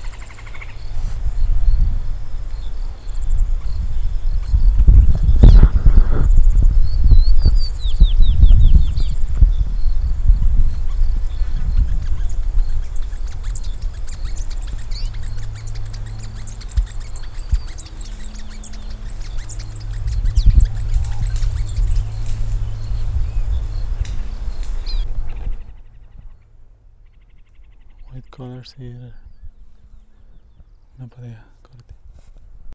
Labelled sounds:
Morelet's Seedeater (Sporophila morelleti)
- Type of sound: song